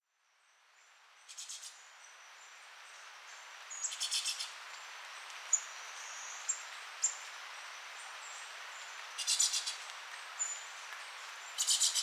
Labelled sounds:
Ochre-breasted Tanager (Chlorothraupis stolzmanni)
- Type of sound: call
- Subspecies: dugandi
- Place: Reserva Natural río Ñambí, Vereda el Barro, Altaquer, Barbacoas, Nariño., Colombia
- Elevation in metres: 1400
- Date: 2014-01-25 11:40
- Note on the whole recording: Distance: 15 m to mic. ID accurancy: 100%. Habitat: Understory of low montane rain forest. Code: NAMBI _1412. TASCAM DR 100 MKII with Sennheiser ME 66